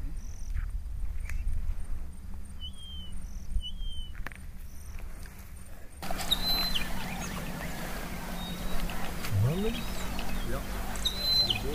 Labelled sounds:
Rosy-patched Bushshrike (Telophorus cruentus)